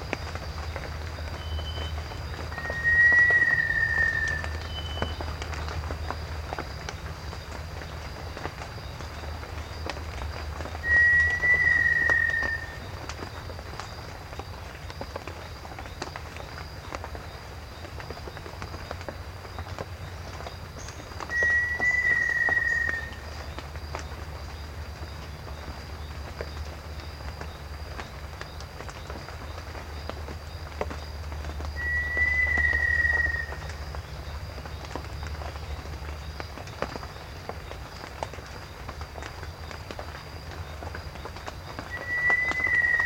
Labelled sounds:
Little Tinamou (Crypturellus soui)
- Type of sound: song